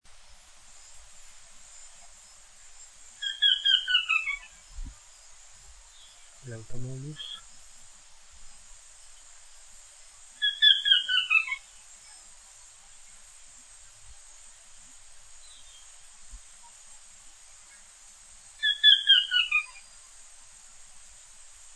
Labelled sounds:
Buff-throated Foliage-gleaner (Automolus ochrolaemus)
- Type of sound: call
- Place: Camp Site Sepriato2, Cusco, coordinates-11.49, -72.47, Peru
- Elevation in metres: 400
- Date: 2007-07-25 10:00